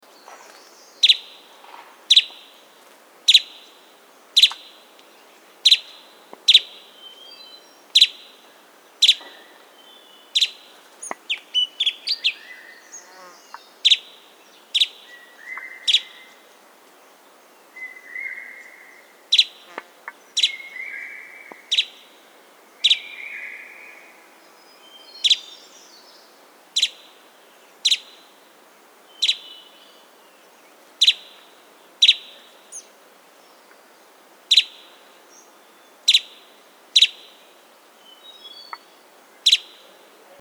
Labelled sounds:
Orange-bellied Leafbird (Chloropsis hardwickii)
- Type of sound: call, song
- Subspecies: hardwickii
- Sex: male
- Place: Mishmi Hills, rd up to Muyudia hotel, Arunachal Pradesh, India
- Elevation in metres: 1500
- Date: 2013-04-09 15:18
- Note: The calls at the beginning are very similar to Streaked Spiderhunter, but made by the leafbird